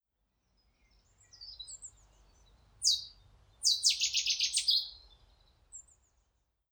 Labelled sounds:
Cetti's Warbler (Cettia cetti)
- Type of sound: song
- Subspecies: cetti
- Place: Willington Gravel Pits DWT NR, Derbyshire, England, United Kingdom
- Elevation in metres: 40
- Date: 2020-06-20 12:00